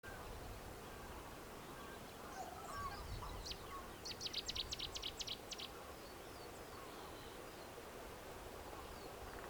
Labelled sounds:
Cetti's Warbler (Cettia cetti)
- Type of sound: song
- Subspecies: orientalis
- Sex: male
- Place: Lerik, Ardabil Province, Azerbaijan
- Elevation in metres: 2200
- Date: 2019-04-10 08:00